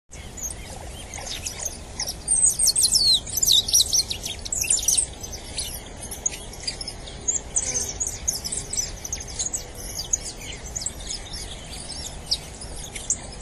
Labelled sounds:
Shiny Cowbird (Molothrus bonariensis)
- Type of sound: song
- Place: Departamento de Paysandú, Uruguay
- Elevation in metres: 70
- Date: 2020-04-25 10:30